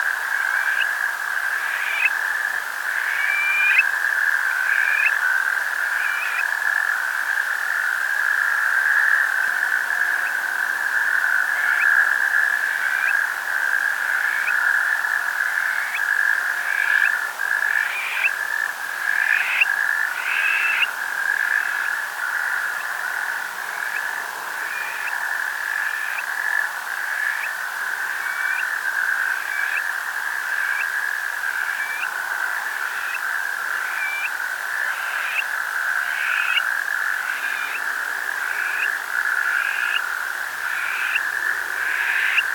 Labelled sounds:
Eurasian Stone-curlew (Burhinus oedicnemus)
- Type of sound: call
- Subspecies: oedicnemus
- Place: Baden-Württemberg (near Neuenburg am Rhein), Freiburg, Baden-Württemberg, Germany
- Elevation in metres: 220
- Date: 2017-06-07 23:00